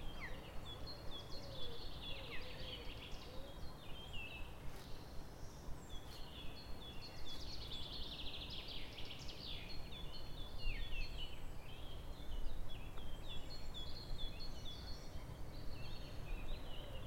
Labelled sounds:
Black Woodpecker (Dryocopus martius)